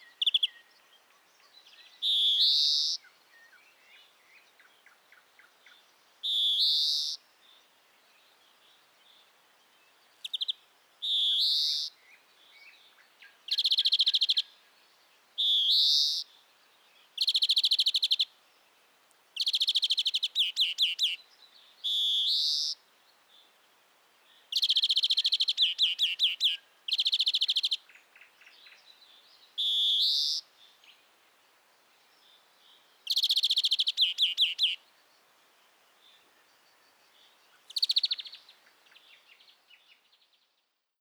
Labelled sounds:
European Greenfinch (Chloris chloris)
- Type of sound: song